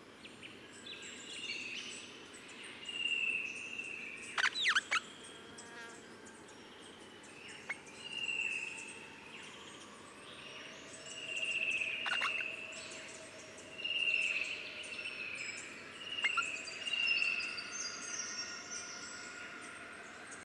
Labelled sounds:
Crimson Rosella (Platycercus elegans)
- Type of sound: call